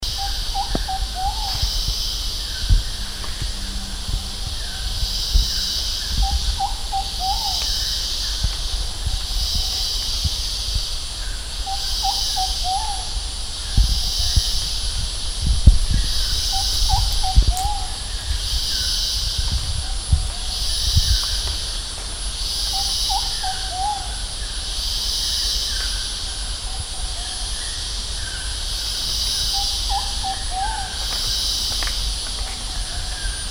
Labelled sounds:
Short-billed Pigeon (Patagioenas nigrirostris)
- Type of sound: song
- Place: La Selva Biological Station, Sarapiqui, Heredia, Costa Rica
- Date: 2009-07-06 8:16